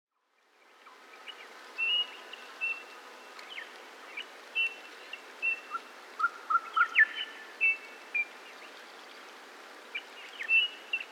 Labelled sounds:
Green Rosella (Platycercus caledonicus)
- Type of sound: song
- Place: Lune River, Huon Valley Council, Tasmania, Australia
- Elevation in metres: 50
- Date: 2020-11-18 16:00